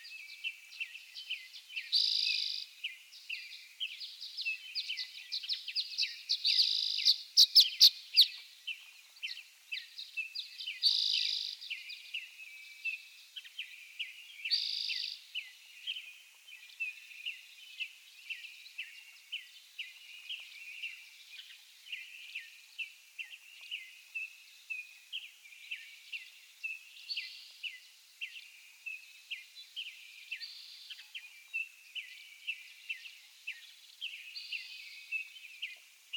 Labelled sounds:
Western Bluebird (Sialia mexicana)
- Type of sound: dawn calling